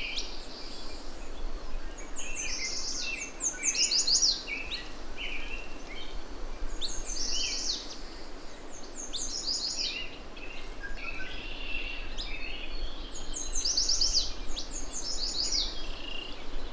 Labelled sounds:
Least Flycatcher (Empidonax minimus)
- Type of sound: call